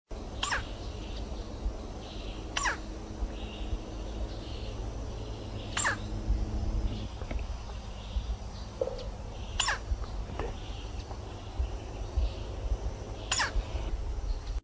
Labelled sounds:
Robust Woodpecker (Campephilus robustus)
- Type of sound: call
- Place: Puerto Iguazú, Iguazú, Misiónes, Argentina
- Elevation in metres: 190
- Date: 1984-10-18 09:00